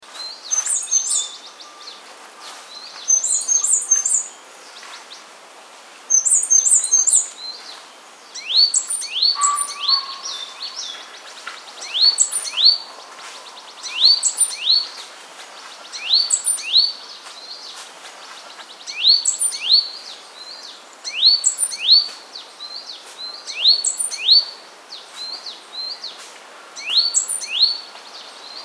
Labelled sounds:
Yellow-bellied Tit (Pardaliparus venustulus)
- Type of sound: song
- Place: Lingangshan, Beijing, Beijing Shi, China
- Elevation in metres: 1700
- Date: 2016-05-21 10:00